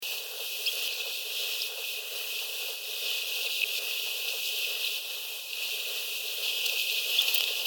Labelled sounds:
Sanderling (Calidris alba)
- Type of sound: call
- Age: adult
- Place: Paulista, Pernambuco, Brazil
- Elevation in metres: 0
- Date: 2020-11-19 11:30